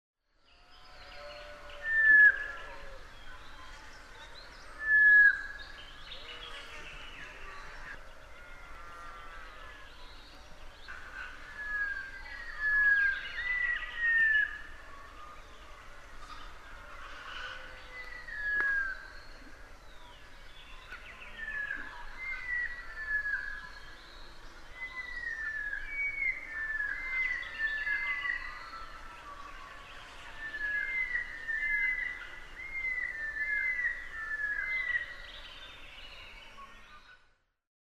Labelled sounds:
White-winged Chough (Corcorax melanorhamphos)
- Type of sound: call
- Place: Dunach Nature Conservation Reserve, Victoria, Australia
- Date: 2023-10-14 08:00